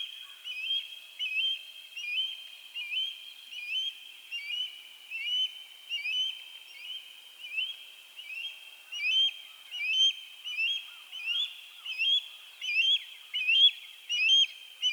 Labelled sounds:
Western Osprey (Pandion haliaetus)
- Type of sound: display flight